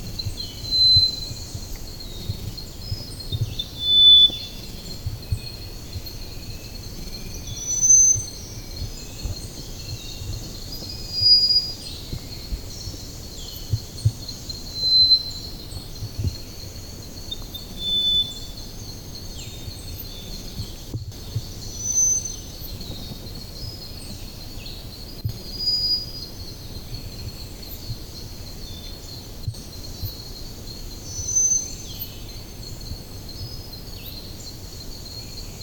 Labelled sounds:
Rufous-headed Tailorbird (Phyllergates heterolaemus)
- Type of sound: song
- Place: Cinchona Research Station, Lantapan, Bukidnon, Northern Mindanao, Philippines
- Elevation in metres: 1200
- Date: 2016-08-17 05:30